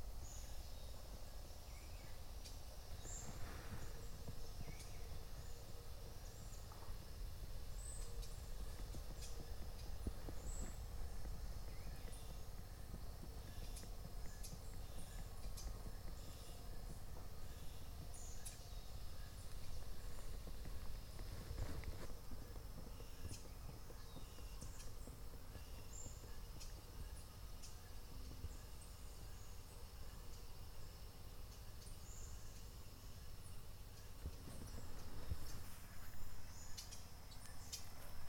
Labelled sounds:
Golden-hooded Tanager (Stilpnia larvata)
- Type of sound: call